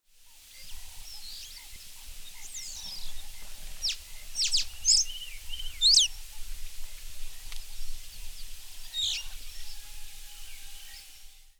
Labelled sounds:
Black Saw-wing (Psalidoprocne pristoptera)
- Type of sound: song
- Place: Eweni, Champagne Castle, Drakensberg, KwaZulu-Natal, South Africa
- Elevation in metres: 1500
- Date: 2015-11-21 07:00
- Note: A pair flying low overhead at forest edge, producing strange 'robotic' sounds, presumably a territorial or nuptial song